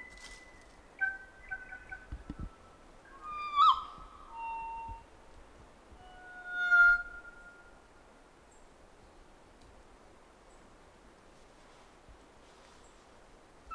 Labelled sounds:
North Island Kokako (Callaeas wilsoni)